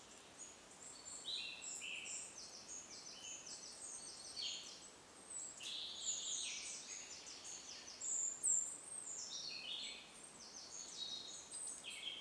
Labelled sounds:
Eurasian Treecreeper (Certhia familiaris)
- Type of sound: call